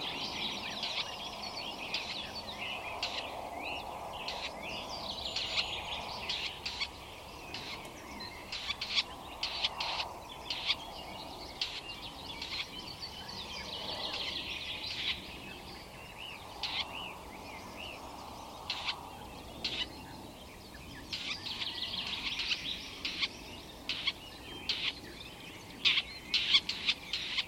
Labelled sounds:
Red-backed Shrike (Lanius collurio)